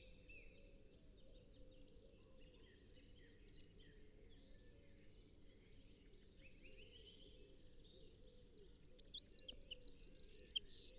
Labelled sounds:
Eurasian Wren (Troglodytes troglodytes)
- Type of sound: song